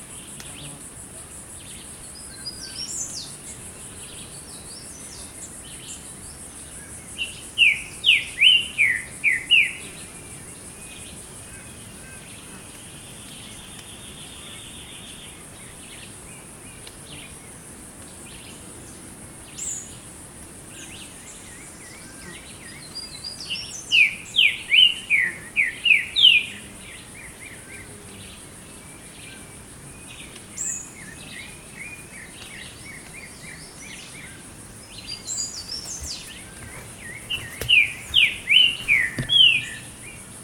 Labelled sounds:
Green-winged Saltator (Saltator similis)
- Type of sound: song